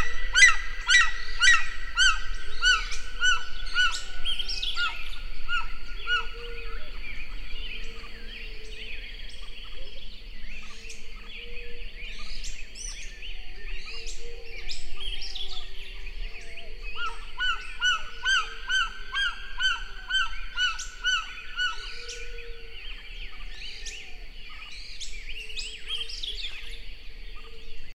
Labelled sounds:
White-winged Guan (Penelope albipennis)